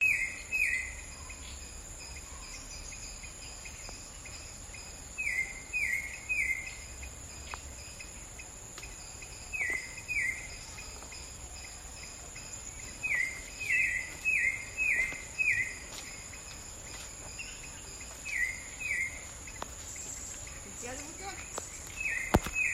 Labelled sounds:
White-bellied Drongo (Dicrurus caerulescens)
- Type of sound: call, subsong
- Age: adult
- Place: Baduraliya Bus Stand (near Kamburawala), Kalutara, Western Province, Sri Lanka
- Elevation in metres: 30
- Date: 2020-04-27 11:00